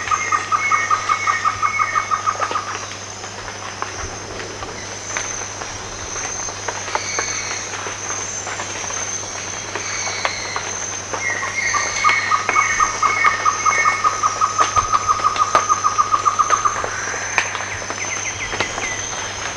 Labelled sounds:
Great Antshrike (Taraba major)
- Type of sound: song